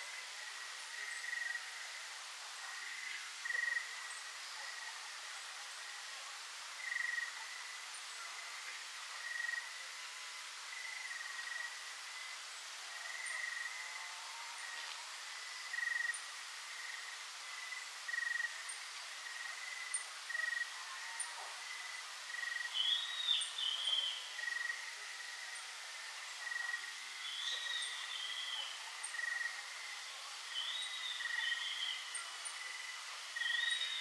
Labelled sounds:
Montane Nightjar (Caprimulgus poliocephalus)
- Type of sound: song